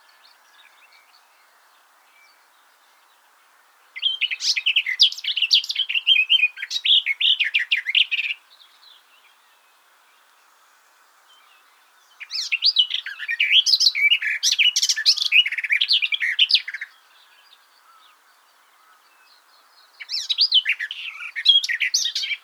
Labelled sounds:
Garden Warbler (Sylvia borin)
- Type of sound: song